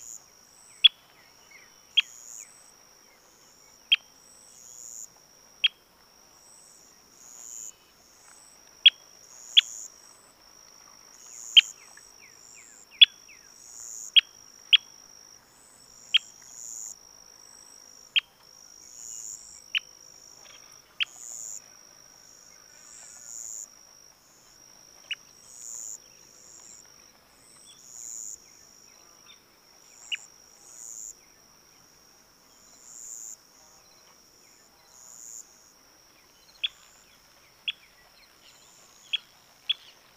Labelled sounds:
Wilson's Plover (Charadrius wilsonia)
- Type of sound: call